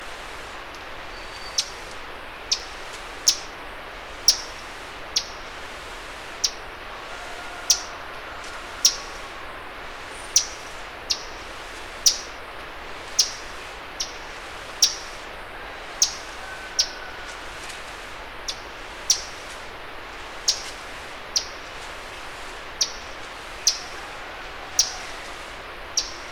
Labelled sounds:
Kentucky Warbler (Geothlypis formosa)
- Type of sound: call
- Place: Campamento Río Lacandon, Chiapas, Mexico
- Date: 2003-04-11 12:15
- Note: ID certainty 100%. (Archiv. tape 164 side B track 1 seq. A)